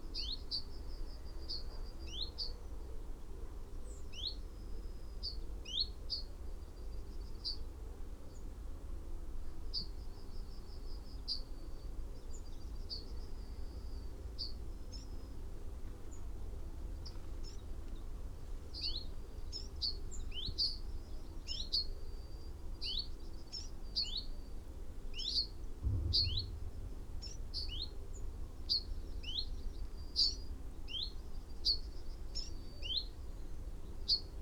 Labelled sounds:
Common Chiffchaff (Phylloscopus collybita)